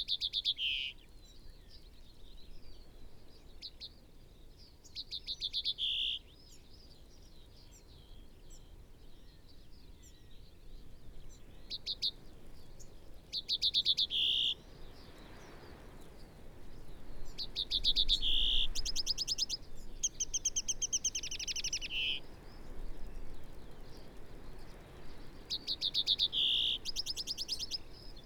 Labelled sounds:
Common Linnet (Linaria cannabina)
- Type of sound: song